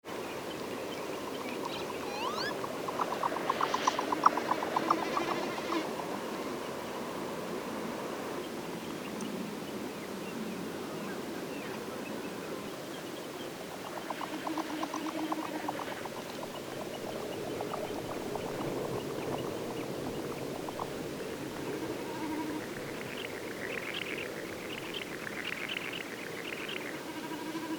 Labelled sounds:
Jack Snipe (Lymnocryptes minimus)
- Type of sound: song
- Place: Ryholm, Västergötland, Sweden
- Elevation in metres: 90
- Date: 2013-04-29 22:16